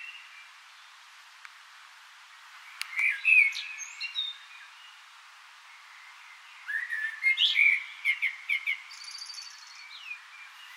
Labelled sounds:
Common Blackbird (Turdus merula)
- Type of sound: song